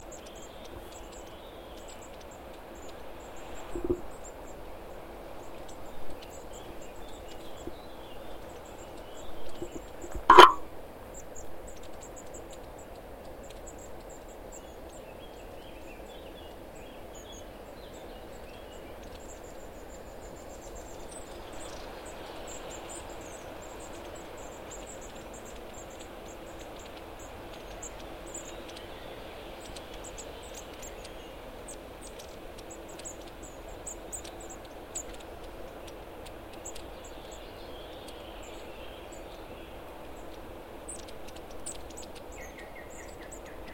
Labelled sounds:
Long-tailed Tit (Aegithalos caudatus)
- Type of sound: call
- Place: Oostvoorne, Zuid-holland, Netherlands
- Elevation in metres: 0
- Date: 2011-05-01 12:15